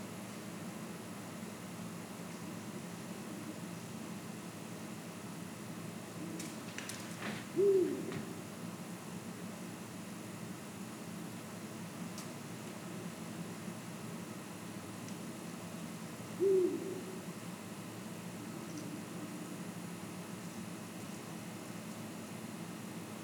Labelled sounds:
Eurasian Eagle-Owl (Bubo bubo)
- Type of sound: song